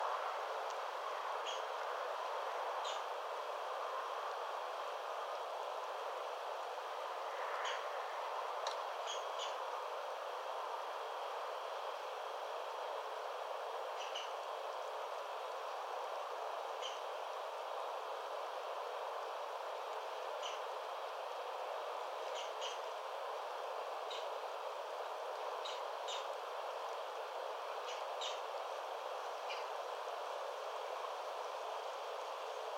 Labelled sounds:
Water Rail (Rallus aquaticus)
- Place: Arrondissement de Compiègne (near Candor), Oise, Hauts-de-France, France
- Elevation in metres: 70
- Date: 2022-05-30 04:00
- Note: Hello, Any idea ? I recorded this kind of calls two times in 10'. Nocmig : enregistreur Zoom H5, micros omnidirectionnels (stéréo), high pass filter 500 Hz Habitat : village, openfields, boisements SNR : 20 dB (ISO/ITU)